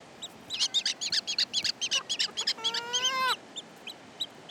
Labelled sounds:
Black-legged Kittiwake (Rissa tridactyla)
- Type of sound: call
- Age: nestling
- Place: Northumberland, England, United Kingdom
- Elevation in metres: 10
- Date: 2008-07-02 12:00
- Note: 'chittering' call at rest, 3w old, very close, mic in nest